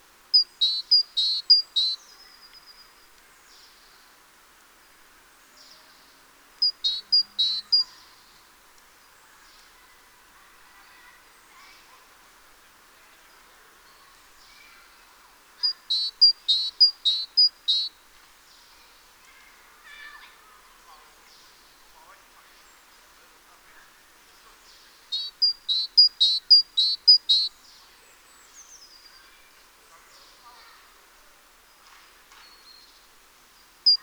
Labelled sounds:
Great Tit (Parus major)
- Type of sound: song